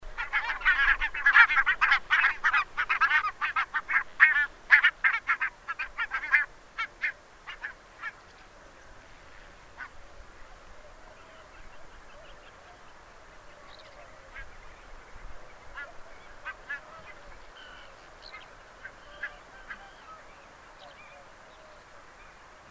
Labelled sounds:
Barnacle Goose (Branta leucopsis)
- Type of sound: call
- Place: Estonia, Baltic Sea near Merikula
- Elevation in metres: 10
- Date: 2010-05-01 12:00
- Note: Small migrating flock